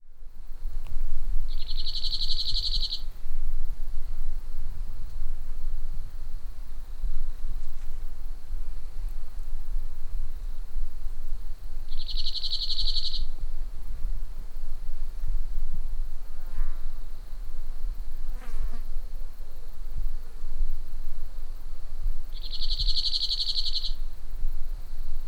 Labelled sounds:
Cirl Bunting (Emberiza cirlus)
- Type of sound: song
- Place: Coudols, France
- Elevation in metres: 500
- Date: 2012-08-10